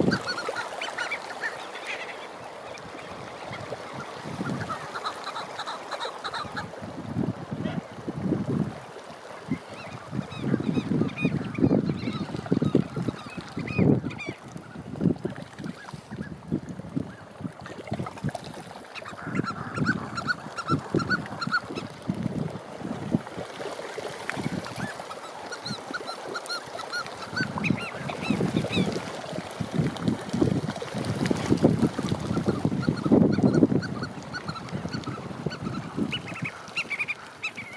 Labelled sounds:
Fluttering Shearwater (Puffinus gavia)
- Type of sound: call